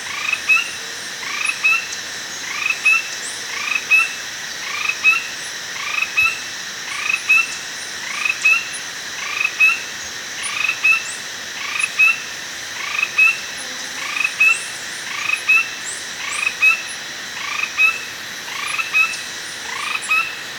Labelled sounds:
Chestnut-throated Spinetail (Synallaxis cherriei)
- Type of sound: song